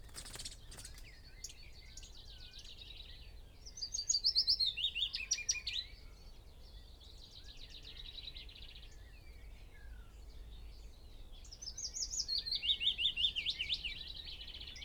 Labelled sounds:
Willow Warbler (Phylloscopus trochilus)
- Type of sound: song